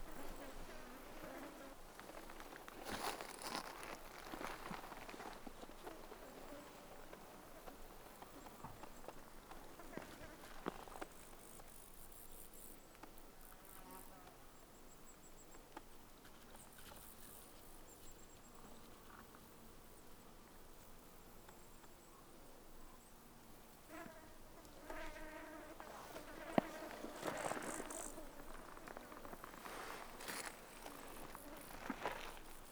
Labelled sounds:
Nymph-like Grasshopper (Chorthippus pulloides)
- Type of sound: calling song